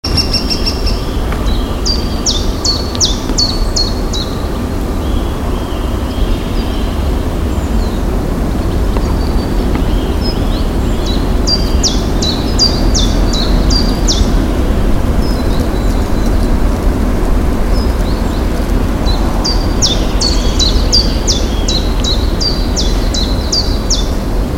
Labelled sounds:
Common Chiffchaff (Phylloscopus collybita)
- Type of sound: song
- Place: Bodrog, Kaposvári, Somogy County, Hungary
- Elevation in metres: 40
- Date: 2017-03-11 08:30